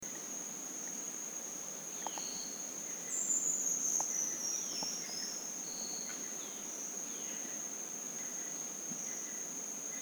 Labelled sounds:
Hook-billed Hermit (Glaucis dohrnii)
- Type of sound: flight song
- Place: Santa Cruz Cabrália, Bahia, Brazil
- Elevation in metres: 130
- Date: 2013-05-12 09:00
- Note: FNJV 30090 - Casa da Floresta